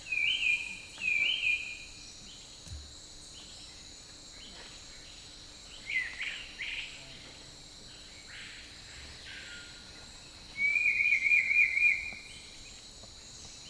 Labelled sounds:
Lawrence's Thrush (Turdus lawrencii)